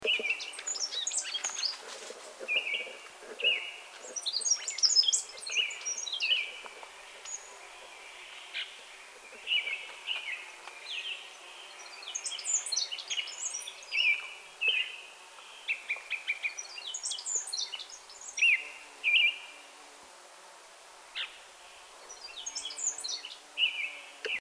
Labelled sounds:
Rufous-browed Wren (Troglodytes rufociliatus)
- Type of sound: song
- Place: west of San Cristóbal de las Casas, Chiapas, Mexico
- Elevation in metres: 2600
- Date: 2015-03-18 17:35